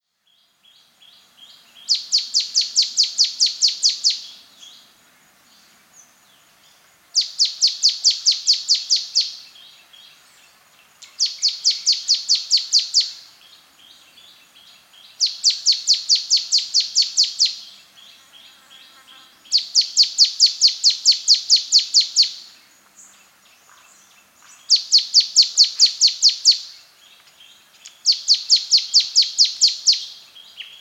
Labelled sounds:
Rufescent Prinia (Prinia rufescens)
- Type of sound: call
- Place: Sabsadao Station, Thablan National Park, Thailand
- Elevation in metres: 280
- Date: 2015-11-21 09:00
- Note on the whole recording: Different individual from XC294142